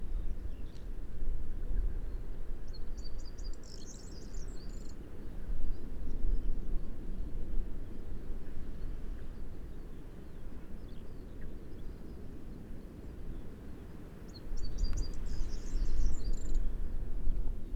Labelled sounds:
Corn Bunting (Emberiza calandra)
- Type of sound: song
- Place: Ryedale District, (near Helperthorpe), North Yorkshire, England, United Kingdom
- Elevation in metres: 90
- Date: 2021-03-26 07:16